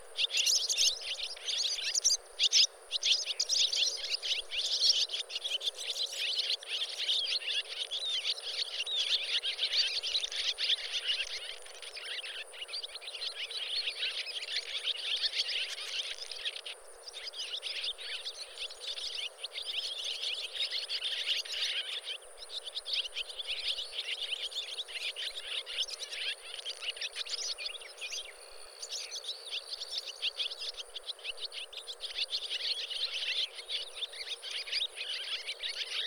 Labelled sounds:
Barn Swallow (Hirundo rustica)
- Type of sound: chattering while perched
- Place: Sewanee, Franklin County, Tennessee, United States
- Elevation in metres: 580
- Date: 2007-07-29 17:51